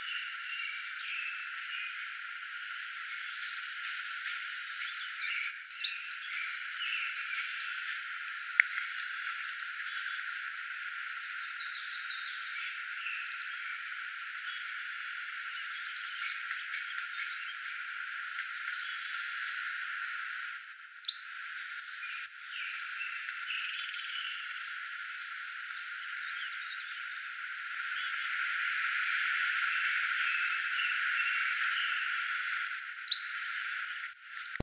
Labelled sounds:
American Redstart (Setophaga ruticilla)
- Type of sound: song